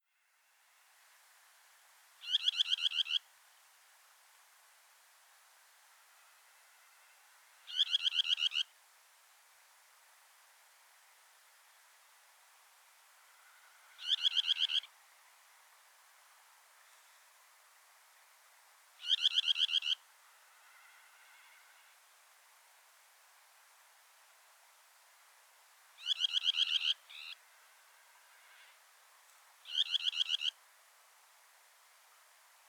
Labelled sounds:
Dunlin (Calidris alpina)
- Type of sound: alarm call
- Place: Raurejaure, Sweden
- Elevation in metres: 850
- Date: 2014-06-27 21:00